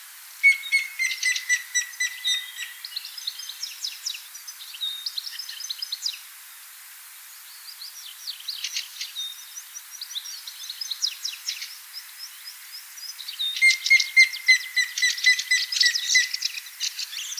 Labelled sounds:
Grey-headed Woodpecker (Picus canus)
- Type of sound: song
- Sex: male
- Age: adult
- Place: military exercise place, near Unterdießen, Landsberg/Lech, Oberbayern, Bayern, Germany
- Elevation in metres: 650
- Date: 2023-05-19 10:08